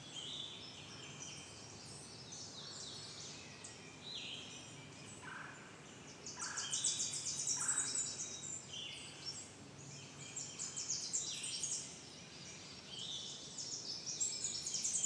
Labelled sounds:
Tennessee Warbler (Leiothlypis peregrina)
- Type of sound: song